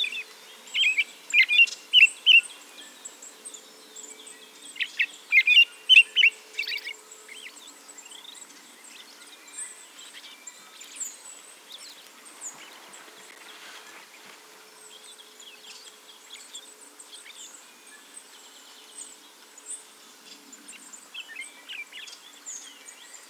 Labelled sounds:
American Robin (Turdus migratorius)